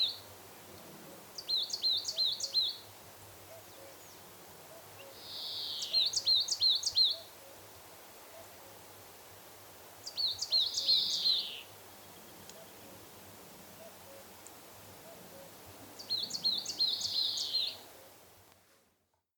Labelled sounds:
Coal Tit (Periparus ater)
- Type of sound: song